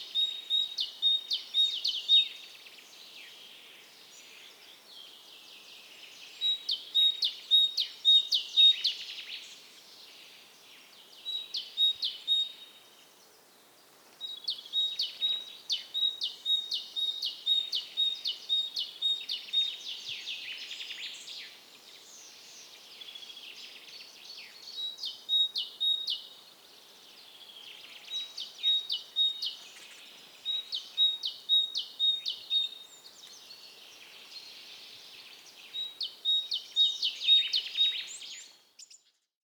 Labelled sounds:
Great Tit (Parus major)
- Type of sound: song